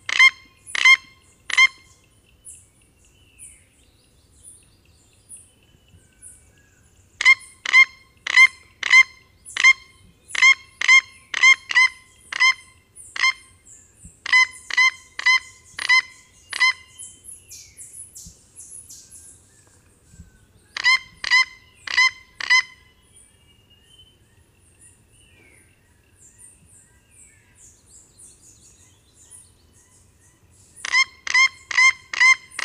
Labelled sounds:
Plate-billed Mountain Toucan (Andigena laminirostris)
- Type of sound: call